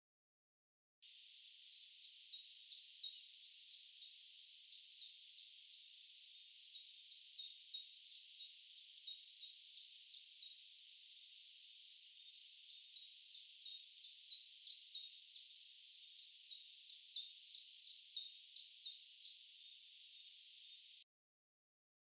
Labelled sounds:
Eurasian Blue Tit (Cyanistes caeruleus)
- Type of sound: song
- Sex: male
- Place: Gmina Dopiewo (near Trzcielin), Poznański, wielkopolskie, Poland
- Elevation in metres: 90
- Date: 2020-04-28 17:00